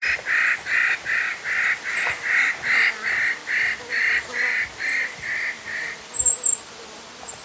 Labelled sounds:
Clark's Nutcracker (Nucifraga columbiana)
- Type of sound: call
- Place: Marmot Pass Trail, Jefferson County, Washington, United States
- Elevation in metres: 1700
- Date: 2021-07-25 07:30